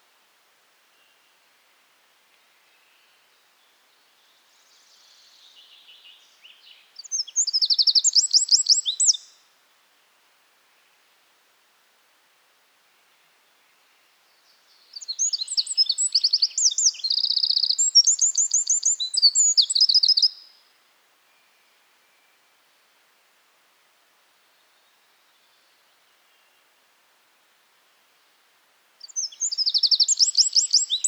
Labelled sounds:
Eurasian Wren (Troglodytes troglodytes)
- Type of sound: song